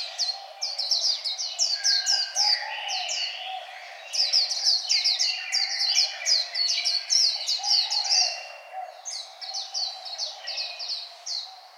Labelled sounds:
Swinhoe's White-eye (Zosterops simplex)
- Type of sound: dawn song